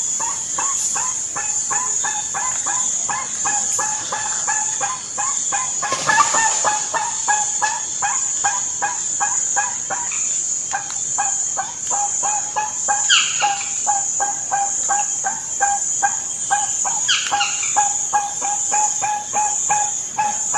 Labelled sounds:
Crested Guan (Penelope purpurascens)
- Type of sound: song